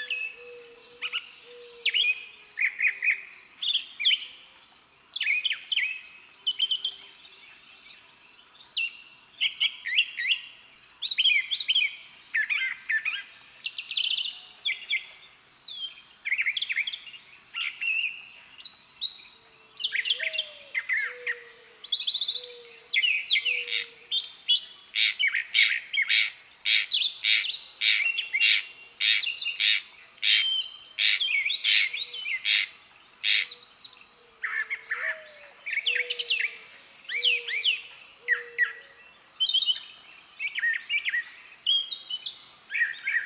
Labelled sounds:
Brown Thrasher (Toxostoma rufum)
- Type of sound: song